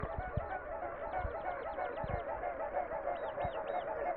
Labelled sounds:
Mute Swan (Cygnus olor)
- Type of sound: flight call
- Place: Gedser, Kroghage, Denmark
- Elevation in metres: 0
- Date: 2010-06-05 05:35
- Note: Wingbeat sound from passing flock